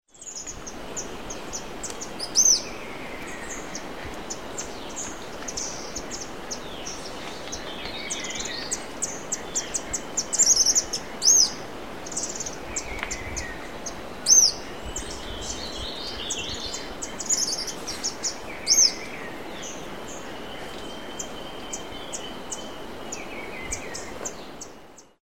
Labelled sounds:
Variegated Bristle Tyrant (Pogonotriccus poecilotis)
- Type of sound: call, song, excited song, calls
- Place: Napo: Cord. de los Guacamayos (1700-1800 m), Ecuador
- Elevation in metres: 1750